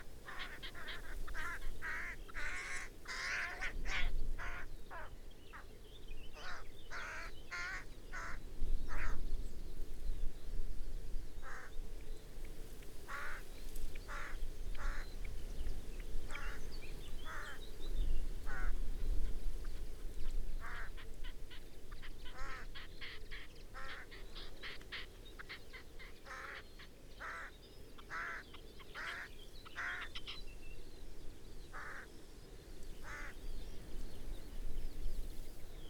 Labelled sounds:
Carrion Crow (Corvus corone)
- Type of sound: call, flight call
- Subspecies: corone
- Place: Ryedale District, (near West Lutton), North Yorkshire, England, United Kingdom
- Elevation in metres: 100
- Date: 2019-06-30 06:00